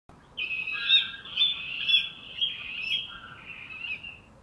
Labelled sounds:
Water Rail (Rallus aquaticus)
- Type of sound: call
- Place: Dahme-Spreewald (Wolziger See), Brandenburg, Germany
- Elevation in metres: 30
- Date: 2015-08-07 05:35